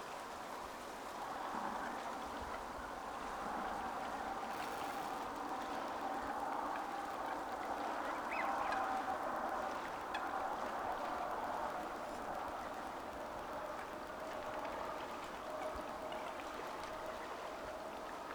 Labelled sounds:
American Coot (Fulica americana)
- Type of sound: call